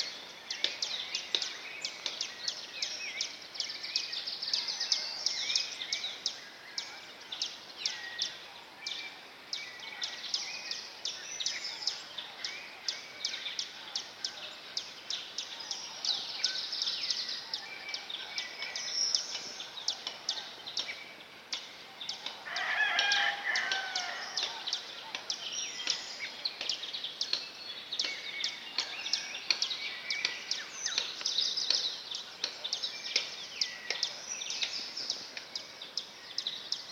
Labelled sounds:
Rufous-capped Brushfinch (Atlapetes pileatus)
- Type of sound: call
- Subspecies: pileatus
- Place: Uruapan, Michoacán, Mexico
- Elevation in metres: 2000
- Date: 2017-03-28 07:45
- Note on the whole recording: Bosque de pino-encino. Ruido por los golpes de un martillo y un gallo doméstico. Audio amplificado 20dB y filtrado High pass